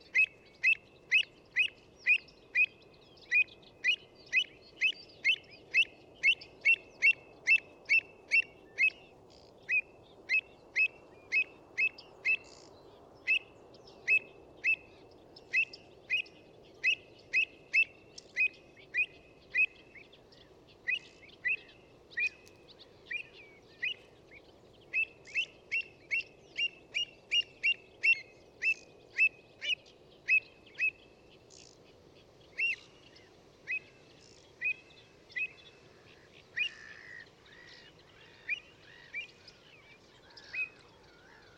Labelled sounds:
Pied Avocet (Recurvirostra avosetta)
- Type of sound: alarm call